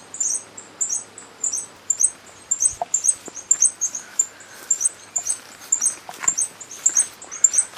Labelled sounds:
Green-crowned Plovercrest (Stephanoxis lalandi)
- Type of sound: call, song
- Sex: male
- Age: adult
- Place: Itamonte, Minas Gerais, Brazil
- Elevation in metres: 2100
- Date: 2021-09-24 9:40